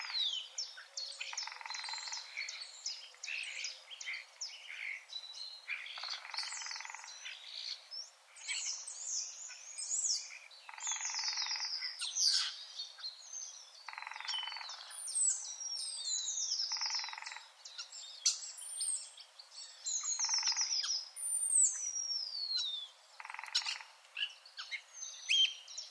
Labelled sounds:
Lesser Spotted Woodpecker (Dryobates minor)
- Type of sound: drumming